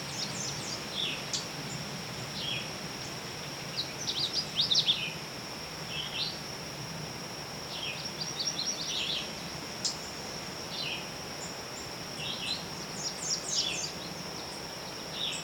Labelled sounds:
Canada Warbler (Cardellina canadensis)
- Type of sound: song